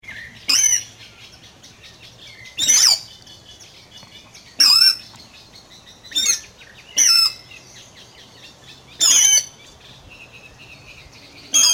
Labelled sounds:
Water Rail (Rallus aquaticus)
- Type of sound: alarm call
- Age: juvenile
- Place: Dahme-Spreewald (near Heidesee), Brandenburg, Germany
- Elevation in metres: 50
- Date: 2020-05-30 16:11
- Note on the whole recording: mp3 file generated from mp4 reed belt video recording